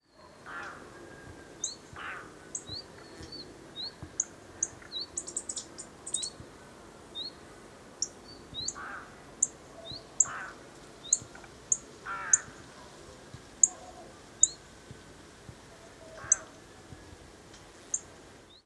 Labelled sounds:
Little Bunting (Emberiza pusilla)
- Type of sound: call
- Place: Korgalzhyn, Aqmola province, Kazakhstan
- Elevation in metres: 340
- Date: 2018-09-09 09:00